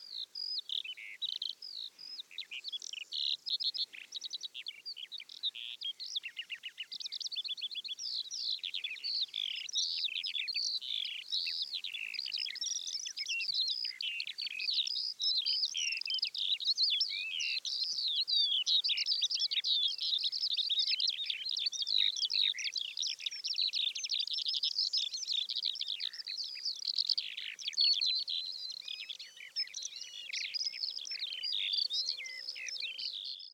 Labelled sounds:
Eurasian Skylark (Alauda arvensis)
- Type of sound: song